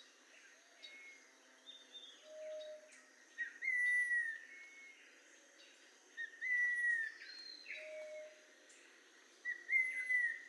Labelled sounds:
Cinnamon Attila (Attila cinnamomeus)
- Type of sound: song